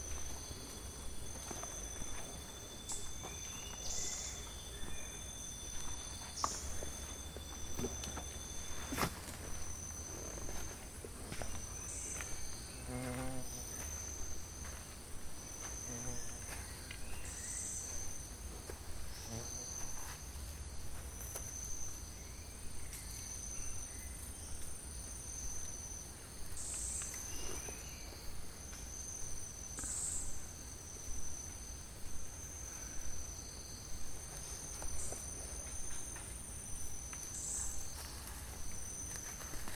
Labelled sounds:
Grey-headed Canary-flycatcher (Culicicapa ceylonensis)
- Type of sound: alarm call